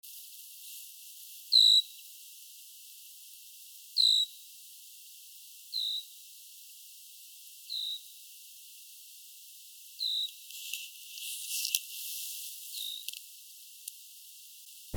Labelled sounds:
Great Grey Shrike (Lanius excubitor)
- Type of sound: song
- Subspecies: excubitor
- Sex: male
- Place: Novocheboksarsk, gorod Novocheboksarsk, Chuvashia, Russian Federation
- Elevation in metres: 80
- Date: 2014-03-23 10:30